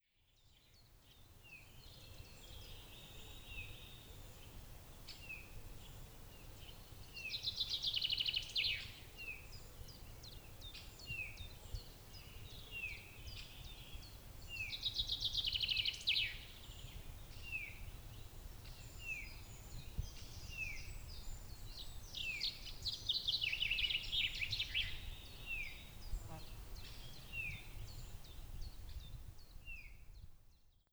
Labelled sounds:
Eurasian Bullfinch (Pyrrhula pyrrhula)
- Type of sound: call
- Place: Montagna dei Fiori, TE, Italy
- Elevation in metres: 1100
- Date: 2020-06-26 11:00